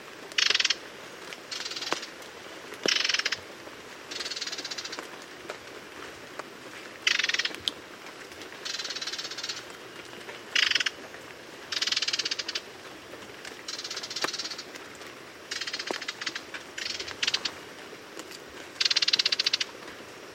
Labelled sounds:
White-breasted Wood Wren (Henicorhina leucosticta)
- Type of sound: call
- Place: Nangaritza, Zamora-Chinchipe, Ecuador
- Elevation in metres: 1100
- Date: 2015-07-22 09:00